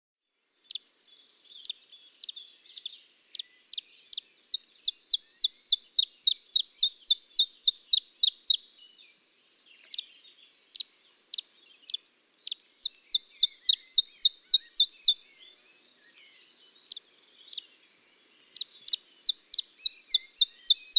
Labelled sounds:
Iberian Chiffchaff (Phylloscopus ibericus)
- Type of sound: song
- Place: São Lourenço, Setúbal, Setúbal, Portugal
- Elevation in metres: 320
- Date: 2018-05-02 10:30